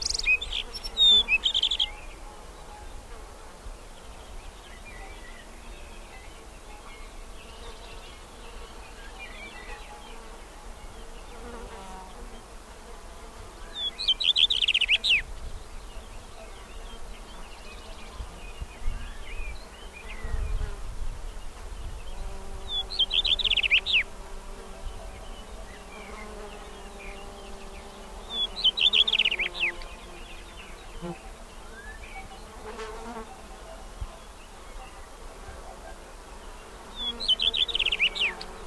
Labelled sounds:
Common Rock Thrush (Monticola saxatilis)
- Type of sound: song
- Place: Letino, Province of Caserta, Campania, Italy
- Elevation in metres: 1100
- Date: 2013-05-04 11:00
- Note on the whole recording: Song flight until about 0.15 and from about 0.56 to 1.25, otherwise singing from exposed perch on top of small tree